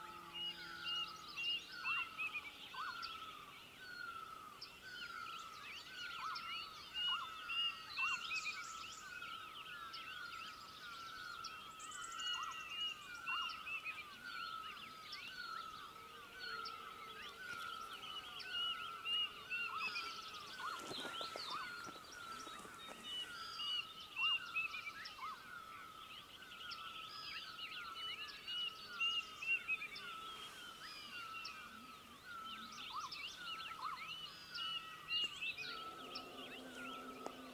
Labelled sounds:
Plaintive Cuckoo (Cacomantis merulinus)
- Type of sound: song
- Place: Fakim, Kiphire, Nagaland, India
- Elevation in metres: 1900
- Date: 2015-04-10 07:00
- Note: 6 years old slash and burn fallow site